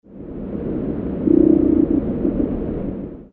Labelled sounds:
Spectacled Tyrant (Hymenops perspicillatus)
- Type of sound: de Mayo, Buenos Aires ? call
- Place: Est La Verdosa, Argentina
- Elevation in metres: 25
- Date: 2001-10-20